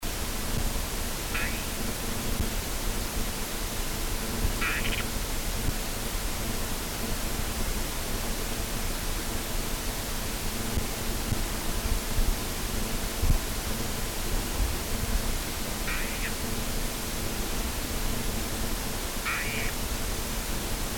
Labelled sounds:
Steinbach's Canastero (Pseudasthenes steinbachi)
- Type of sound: call
- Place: Salta: Los Colorados (5), PN Cardones, Argentina
- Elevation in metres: 2800
- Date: 2019-11-17 07:00